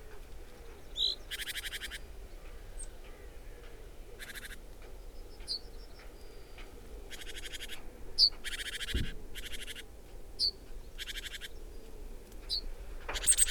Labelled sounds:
Great Tit (Parus major)
- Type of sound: call